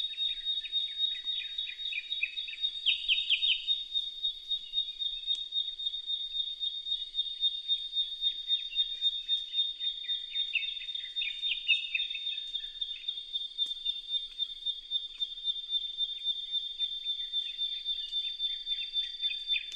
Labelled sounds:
Olive-green Camaroptera (Camaroptera chloronota)
- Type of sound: song